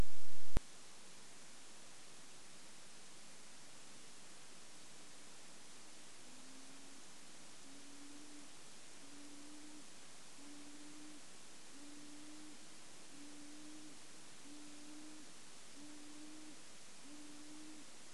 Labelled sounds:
Tawny Frogmouth (Podargus strigoides)
- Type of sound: song
- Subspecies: brachypterus
- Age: adult
- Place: Hugh, Macdonnell Shire, Northern Territory, Australia
- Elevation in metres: 650
- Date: 2018-11-29 02:30
- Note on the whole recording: Bird calling in distance at start, then flies into perch next to tree-mounted recorder, flies off at end of call sequence. Recorded with an SM4 autonomous recoding unit. Volume amplified but otherwise not manipulated